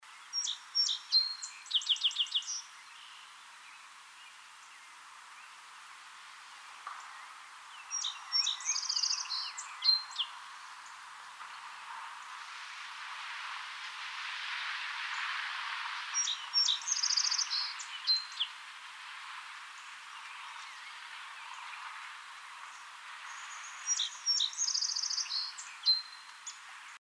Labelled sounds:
Song Sparrow (Melospiza melodia)
- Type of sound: song
- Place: Paint Creek Trail--Dutton to Silver Bell, Oakland County, Michigan, United States
- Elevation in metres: 240
- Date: 2016-05-10 12:00